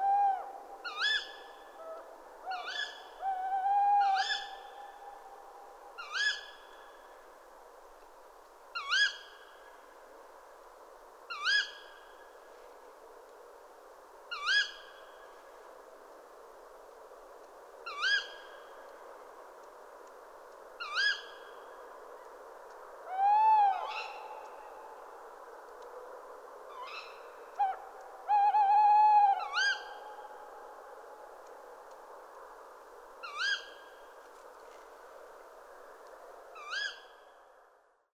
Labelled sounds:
Tawny Owl (Strix aluco)